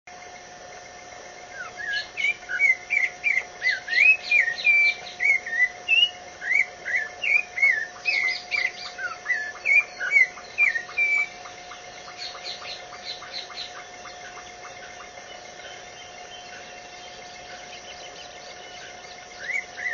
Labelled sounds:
Rufous-bellied Thrush (Turdus rufiventris)
- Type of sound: song
- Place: Estância Santa Maria - Jaguarão, Rio Grande do Sul, Brazil
- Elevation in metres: 25
- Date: 2006-01-02 19:40